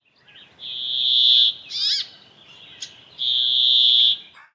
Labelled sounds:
Brambling (Fringilla montifringilla)
- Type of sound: song
- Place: Kylören, Västerbottens län, Sweden
- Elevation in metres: 0
- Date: 2022-05-09 06:00